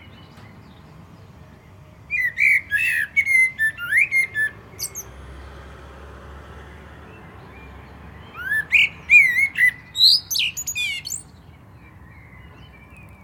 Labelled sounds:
Common Blackbird (Turdus merula)
- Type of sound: song